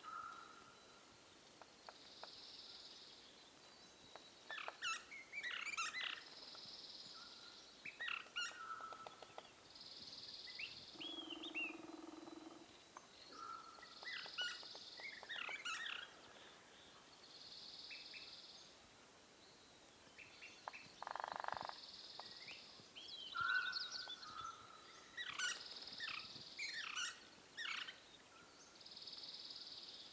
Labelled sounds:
Olive-sided Flycatcher (Contopus cooperi)
- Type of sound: call